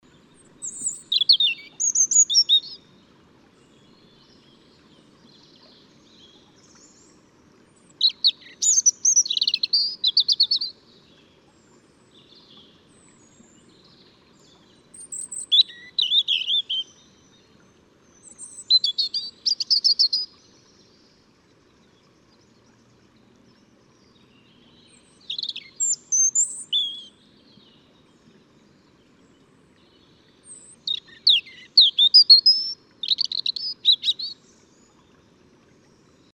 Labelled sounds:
European Robin (Erithacus rubecula)
- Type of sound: song
- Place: El Baix Llobregat (near Abrera), Barcelona, Catalunya, Spain
- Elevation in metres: 90
- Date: 2017-09-24 09:30